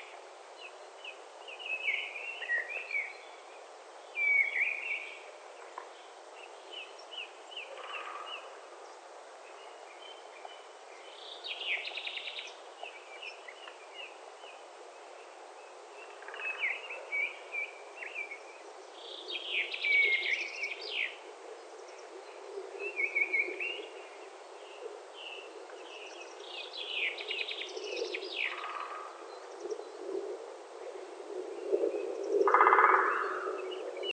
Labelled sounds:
Great Spotted Woodpecker (Dendrocopos major)